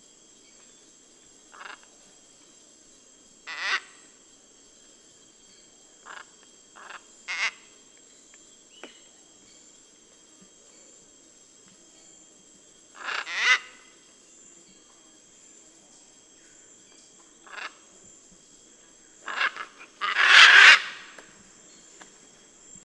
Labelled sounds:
Blue-and-yellow Macaw (Ara ararauna)
- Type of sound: call